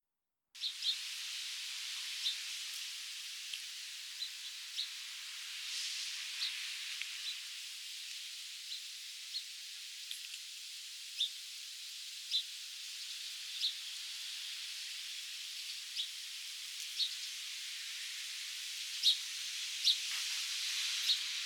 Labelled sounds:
House Sparrow (Passer domesticus)
- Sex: female
- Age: adult
- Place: Singapore
- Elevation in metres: 10
- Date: 2022-05-21 09:30